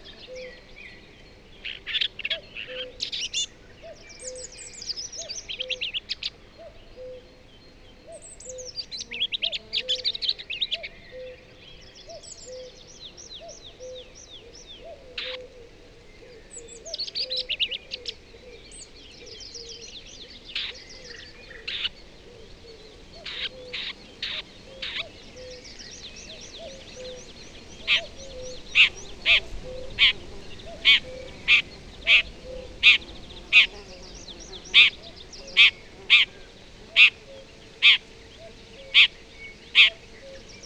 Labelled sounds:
Red-backed Shrike (Lanius collurio)
- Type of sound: song